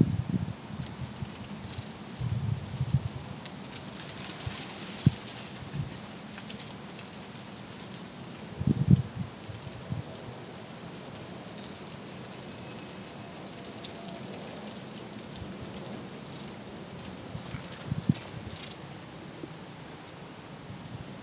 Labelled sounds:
Long-tailed Tit (Aegithalos caudatus)
- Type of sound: call